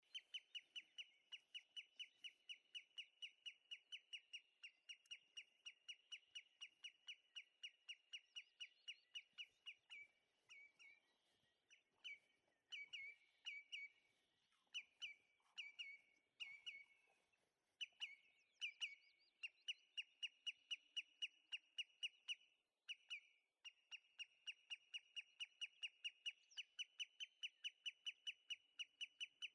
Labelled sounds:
Common Greenshank (Tringa nebularia)
- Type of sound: alarm call
- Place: Tynset, Hedmark, Norway
- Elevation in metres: 950
- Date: 2016-06-22 07:20